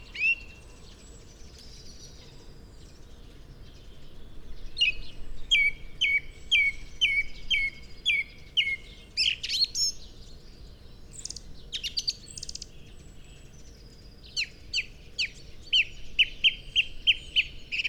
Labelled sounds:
Song Thrush (Turdus philomelos)
- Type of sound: song